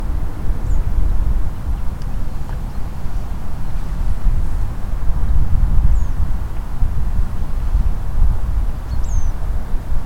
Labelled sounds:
Red-throated Pipit (Anthus cervinus)
- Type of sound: flight call
- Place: Zweefvliegveld Malden (near Malden), Heumen, Gelderland, Netherlands
- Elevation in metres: 30
- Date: 2021-10-09 10:00